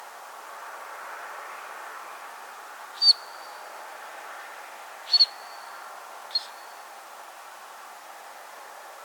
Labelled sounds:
Eurasian Coot (Fulica atra)
- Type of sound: nocturnal flight call
- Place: Groningen, Groningen, Groningen, Netherlands
- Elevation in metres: 0
- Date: 2020-03-19 04:30